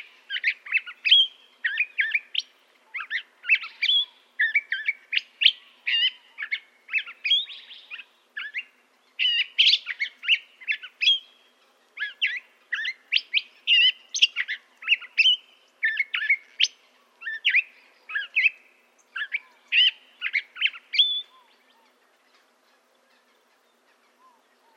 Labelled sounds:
Curve-billed Thrasher (Toxostoma curvirostre)